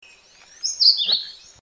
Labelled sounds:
Lesser Greenlet (Pachysylvia decurtata)
- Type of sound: song
- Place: Canopy Tower, Panama
- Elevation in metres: 240
- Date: 2001-05-20